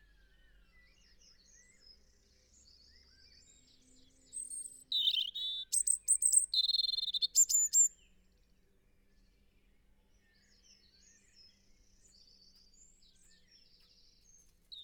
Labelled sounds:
European Robin (Erithacus rubecula)
- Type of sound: song